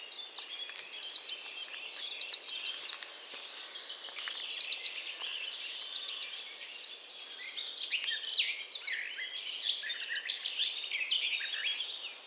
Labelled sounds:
Eurasian Blue Tit (Cyanistes caeruleus)
- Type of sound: imitation, song
- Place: Ville-d'Avray, Hauts-de-Seine, Île-de-France, France
- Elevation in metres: 130
- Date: 2020-04-23 07:00